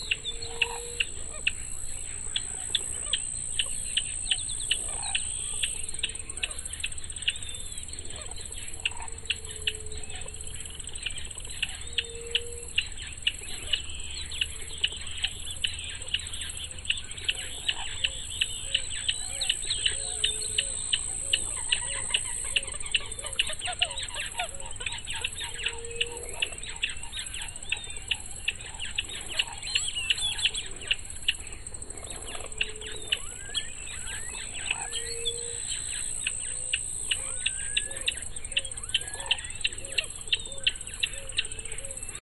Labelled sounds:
Rufous-sided Crake (Laterallus melanophaius)
- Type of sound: call